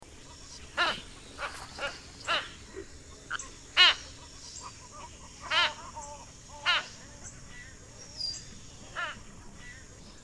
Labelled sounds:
Western Cattle Egret (Bubulcus ibis)
- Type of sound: call
- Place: Emeralda Marsh Conservation Area, Lake Co., Florida, United States
- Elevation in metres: 20
- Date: 2012-05-12 11:20
- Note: calls from an adult bird flying over, near a large rookery with a number of Cattle Egret nests mixed in with other species